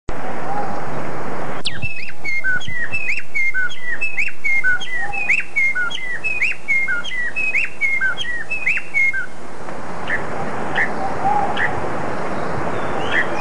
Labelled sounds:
Stripe-breasted Wren (Cantorchilus thoracicus)
- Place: Honduras Sutawala Valley, Tawahka-Asangni Biosphere Reserve, Honduras
- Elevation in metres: 150
- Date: 2004-03-21